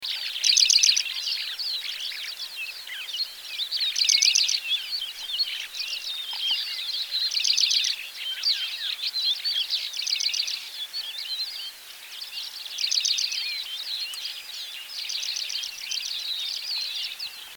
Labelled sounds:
Red-capped Lark (Calandrella cinerea)
- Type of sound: flight call
- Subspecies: saturatior
- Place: Lark Plains, nr Engikiret, Monduli, Arusha Region, Tanzania
- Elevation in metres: 1400
- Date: 2017-11-06 06:28